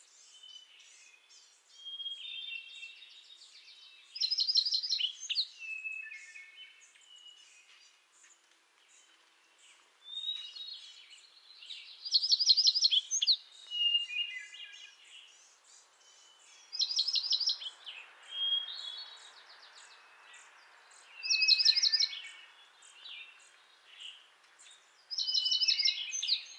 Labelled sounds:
Yellow-eyed Junco (Junco phaeonotus)
- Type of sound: song